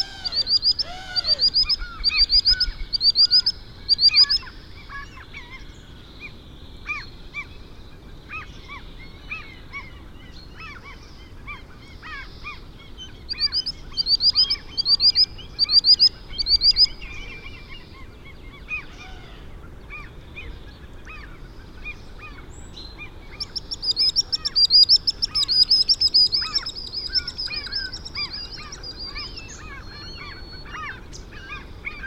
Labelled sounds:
Common Sandpiper (Actitis hypoleucos)